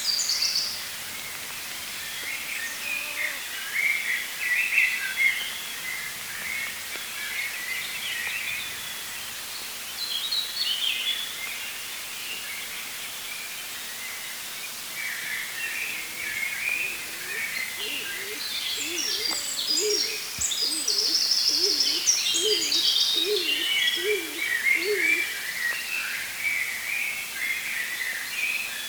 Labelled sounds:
Stock Dove (Columba oenas)
- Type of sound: song